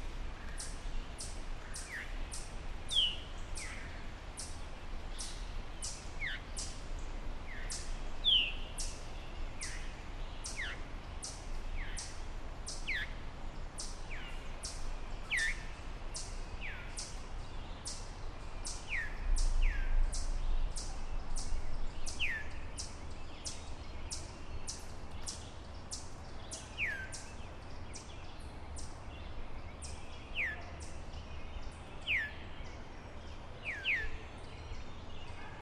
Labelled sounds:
Veery (Catharus fuscescens)
- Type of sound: call